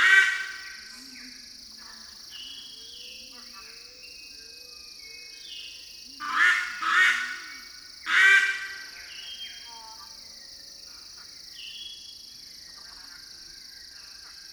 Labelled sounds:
Red-billed Brushturkey (Talegalla cuvieri)